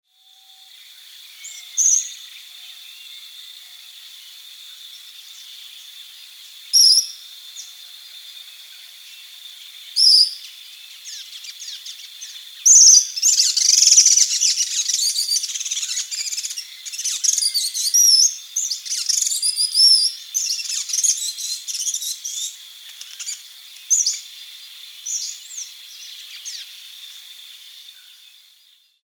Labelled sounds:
Crested Becard (Pachyramphus validus)
- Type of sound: song
- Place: Estancia Quinto Potrero-Arroyo Guazu, Caaguazu, Paraguay
- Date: 2001-09-09